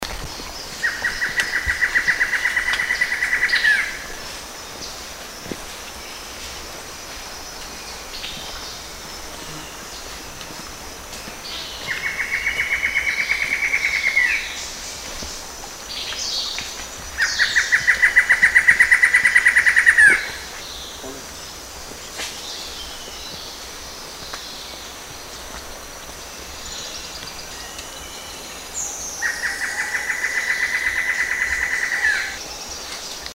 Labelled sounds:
Black-hooded Antshrike (Thamnophilus bridgesi)
- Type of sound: song
- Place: Carara National Park, Puntarenas Province, Costa Rica
- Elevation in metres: 20
- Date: 2014-01-19 09:30